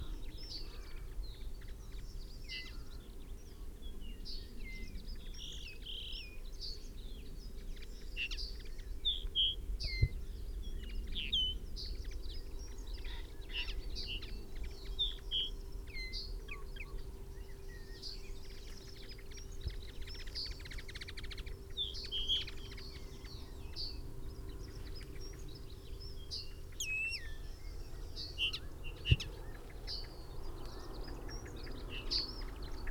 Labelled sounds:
Common Linnet (Linaria cannabina)
- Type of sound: call, song
- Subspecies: cannabina
- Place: Ryedale District (near West Lutton), North Yorkshire, England, United Kingdom
- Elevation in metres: 90
- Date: 2018-04-15 05:35